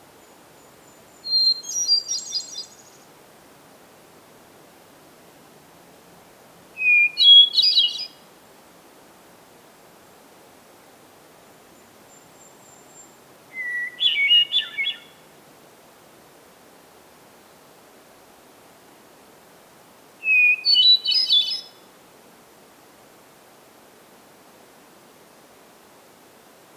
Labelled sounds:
Hermit Thrush (Catharus guttatus)
- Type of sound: song